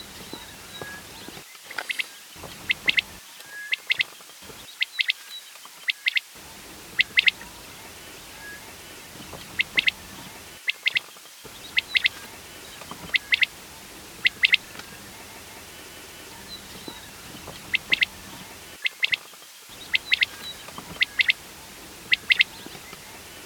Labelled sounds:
Common Quail (Coturnix coturnix)
- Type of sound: call
- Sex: male
- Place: Aberdeen Plain, Western District, Eastern Cape, South Africa
- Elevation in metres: 170
- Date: 2015-09-26 10:30
- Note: Male Common Quail singing from open grassland